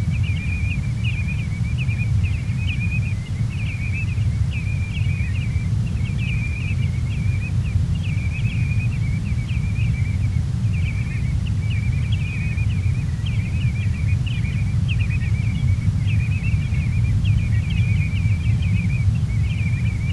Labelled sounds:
Common Redshank (Tringa totanus)
- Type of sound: nocturnal flight call